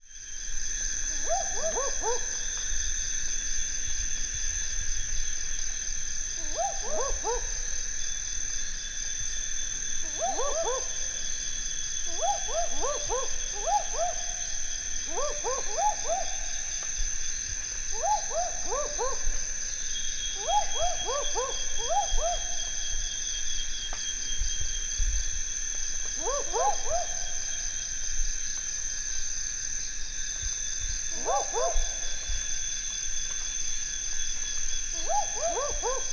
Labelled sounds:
Barking Owl (Ninox connivens)
- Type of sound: song
- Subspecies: rufostrigata
- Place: Foli Logging Track, Halmahera, Indonesia
- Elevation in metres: 120
- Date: 2014-11-19 18:30
- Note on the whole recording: A pair duetting